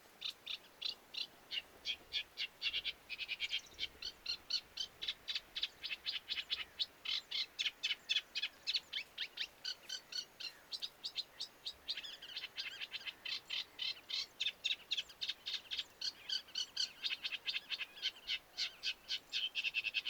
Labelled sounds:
Eurasian Reed Warbler (Acrocephalus scirpaceus)
- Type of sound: song